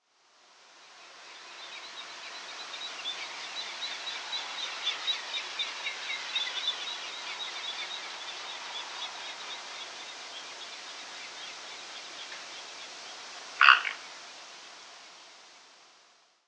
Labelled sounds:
Mute Swan (Cygnus olor)
- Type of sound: flight call
- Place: Arnhem, Arnhem, Gelderland, Netherlands
- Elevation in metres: 10
- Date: 2019-04-24 03:03
- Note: probably two birds... Not very typical wingbeats however